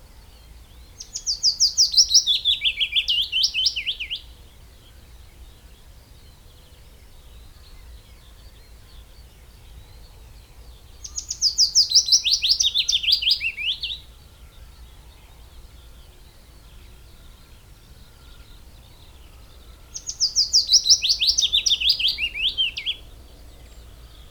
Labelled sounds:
Willow Warbler (Phylloscopus trochilus)
- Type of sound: song